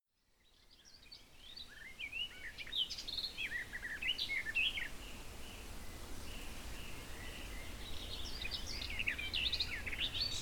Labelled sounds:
Garden Warbler (Sylvia borin)
- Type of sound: song
- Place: Rother District (near Burwash), East Sussex, England, United Kingdom
- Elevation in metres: 40
- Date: 2018-06-08 18:30
- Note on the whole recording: One of two Garden Warbler singing in this area. Habitat: 80% deciduous 20% coniferous, bird in area with young birches, large pond nearby (ex iron working hammer pond). Amplication only modification. First Garden Warbler for 2018 and for a number of years